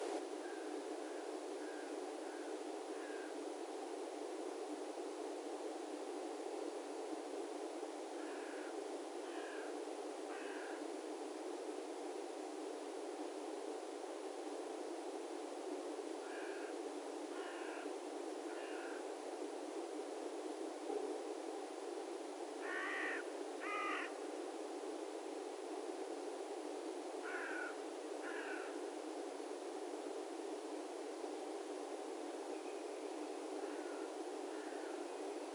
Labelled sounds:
Carrion Crow (Corvus corone)
- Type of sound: call
- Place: Siebentischwald, Augsburg, Bavarian Swabia, Bavaria (rew-SÜD-nord-2tan), Germany
- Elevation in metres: 500
- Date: 2016-03-07 07:30